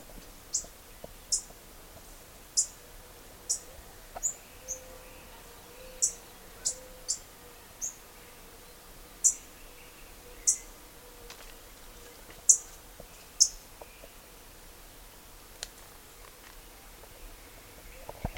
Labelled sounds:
Orange-crowned Warbler (Leiothlypis celata)
- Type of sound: call
- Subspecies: lutescens
- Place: Lake Berryessa Monticello Dam, Napa County, California, United States
- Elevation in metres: 150
- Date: 2017-03-19 09:00
- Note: response to its song